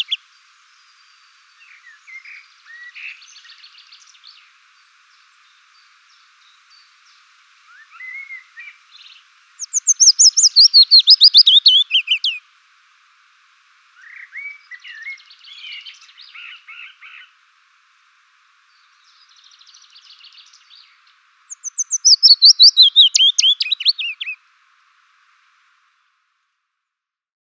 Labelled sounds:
Willow Warbler (Phylloscopus trochilus)
- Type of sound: song